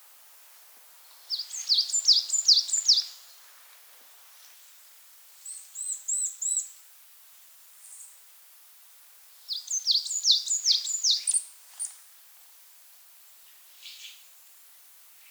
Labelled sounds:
Coal Tit (Periparus ater)